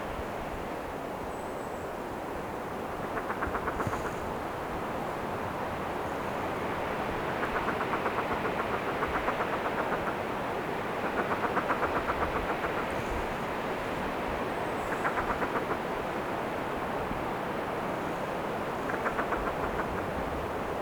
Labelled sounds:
Dusky Grouse (Dendragapus obscurus)
- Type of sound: clucking
- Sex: female
- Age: adult
- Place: Asotin, Asotin County, Washington, United States
- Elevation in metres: 1600
- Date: 2019-09-23 09:30
- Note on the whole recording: This bird was sitting on the side of the road and flew up into the tree when I stopped the car. It proceeded to softly cluck while I recorded it till it flew off at 0:24